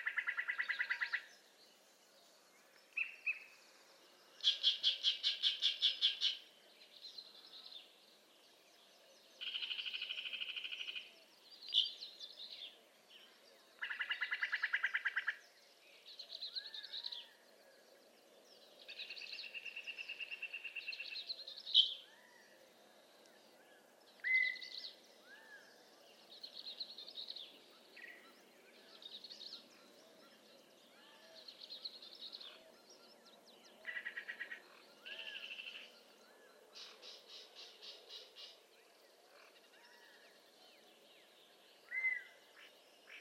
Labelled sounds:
Yellow-breasted Chat (Icteria virens)
- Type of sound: song